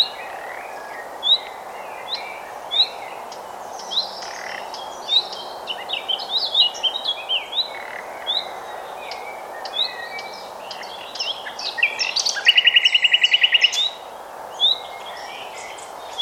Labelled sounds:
Common Nightingale (Luscinia megarhynchos)